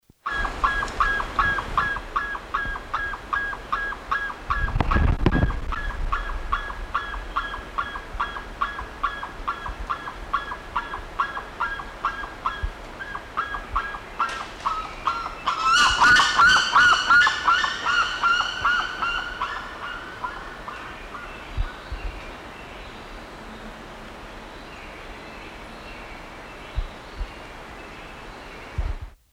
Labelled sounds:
Cauca Guan (Penelope perspicax)
- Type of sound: Alarm call
- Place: La Suiza (SFF Otun/Quimbaya), corregimiento La Florida, Pereira, Risaralda, Colombia
- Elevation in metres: 1700
- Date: 1999-03-19 08:36